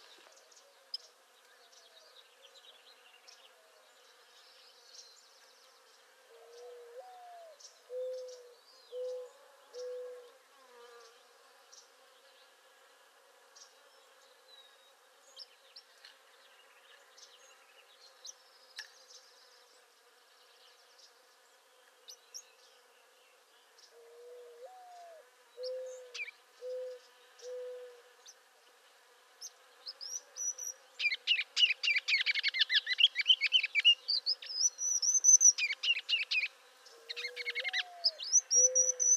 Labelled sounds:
Ruby-crowned Kinglet (Corthylio calendula)